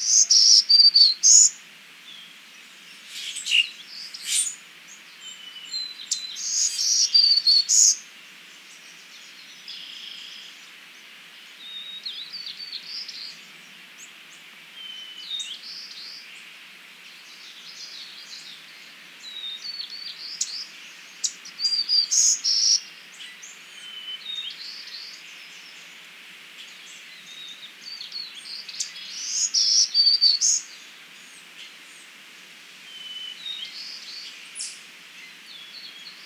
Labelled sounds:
Black-throated Green Warbler (Setophaga virens)